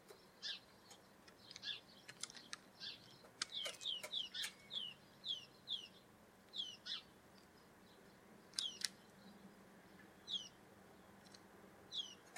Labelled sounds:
Hooded Crow (Corvus cornix)